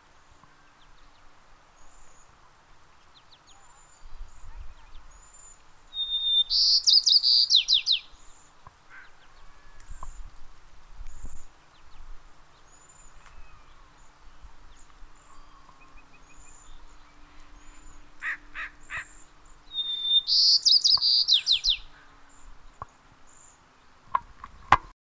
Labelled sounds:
White-crowned Sparrow (Zonotrichia leucophrys)
- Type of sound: song